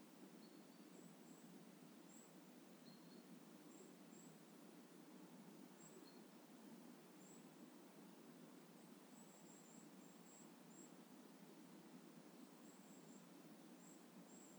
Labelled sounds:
Goldcrest (Regulus regulus)
- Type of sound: call